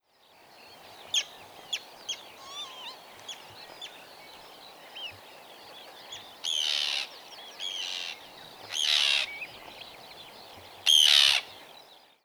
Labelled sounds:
Arctic Tern (Sterna paradisaea)
- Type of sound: alarm call, flight call
- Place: Coastal meadows near Põgari-Sassi, Estonia
- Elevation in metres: 0
- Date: 2021-06-04 08:00
- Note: Kit and kreeah. HPF